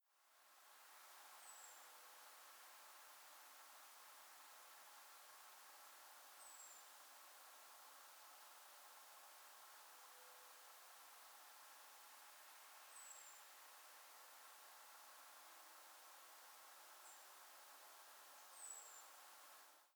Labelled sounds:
European Robin (Erithacus rubecula)
- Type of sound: call
- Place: Monument A Georges Brugmann (near Jette), Bruxelles, Belgium
- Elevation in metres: 40
- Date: 2018-10-04 05:44